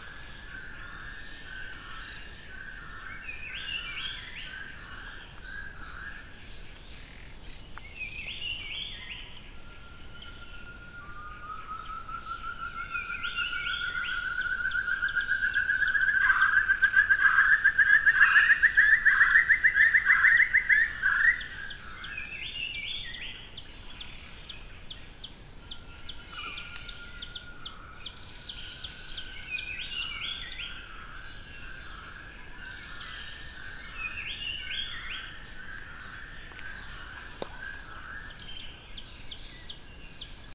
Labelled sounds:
Ferruginous Partridge (Caloperdix oculeus)
- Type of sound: song